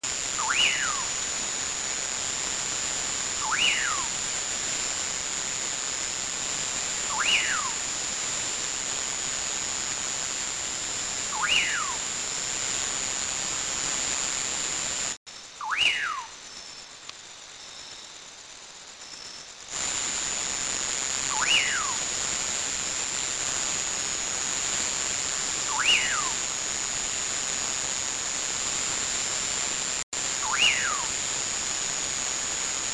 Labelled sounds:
Pauraque (Nyctidromus albicollis)
- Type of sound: call
- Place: Caura - Las Trincheras, Venezuela
- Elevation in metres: 100
- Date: 2011-07-30
- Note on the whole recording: electric power plant disturbes recording